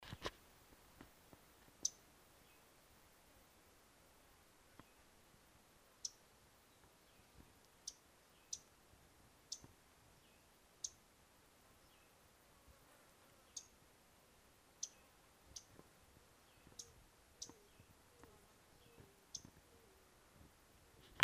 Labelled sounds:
Black-throated Grey Warbler (Setophaga nigrescens)
- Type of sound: call
- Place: Cave Canyon Trail, Santa Cruz County, Arizona, United States
- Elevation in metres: 1800
- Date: 2016-04-13 10:00
- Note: Chip notes